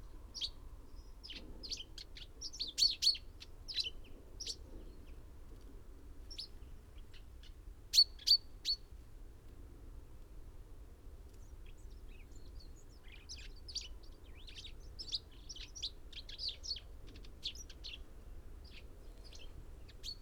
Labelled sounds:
Eurasian Tree Sparrow (Passer montanus)